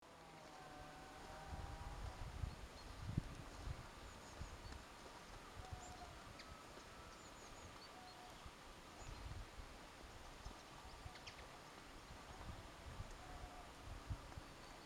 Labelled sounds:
Common Linnet (Linaria cannabina)
- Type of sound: song
- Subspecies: cannabina
- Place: Toky, Pidvolochys'kyi district, Ternopil's'ka oblast, Ukraine
- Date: 2021-02-25 13:26